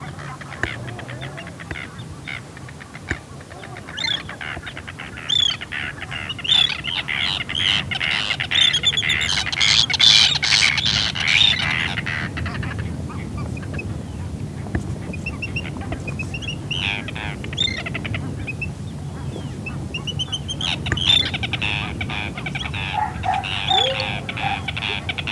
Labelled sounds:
Arctic Tern (Sterna paradisaea)
- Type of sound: call, song
- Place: Longyearbyen, Svalbard, Norway
- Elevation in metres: 0
- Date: 2022-06-10 17:00